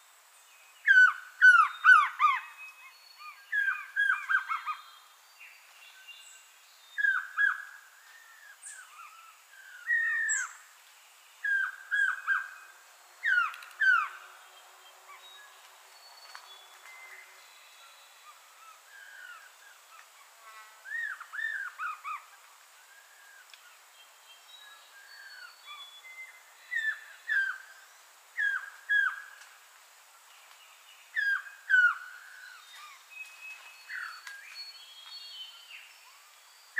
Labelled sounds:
Collared Trogon (Trogon collaris)